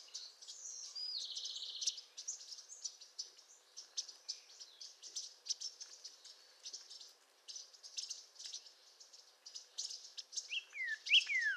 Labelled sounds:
Northern Cardinal (Cardinalis cardinalis)
- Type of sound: song